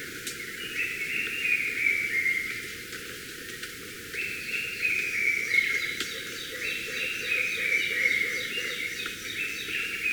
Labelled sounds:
Barred Long-tailed Cuckoo (Cercococcyx montanus)
- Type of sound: song